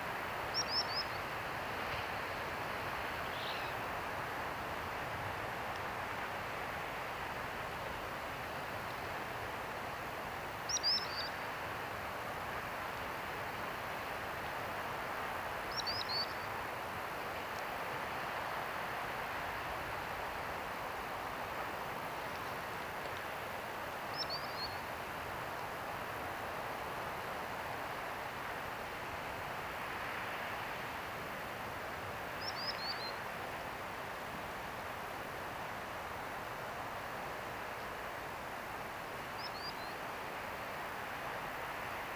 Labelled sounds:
Common Sandpiper (Actitis hypoleucos)